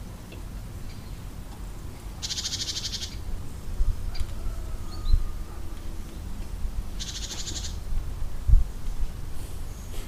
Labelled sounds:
Great Tit (Parus major)
- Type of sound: call
- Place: Bourtange, Markegenotenweg (near Bourtange), Westerwolde, Groningen, Netherlands
- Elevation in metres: 0
- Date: 2022-08-02 17:08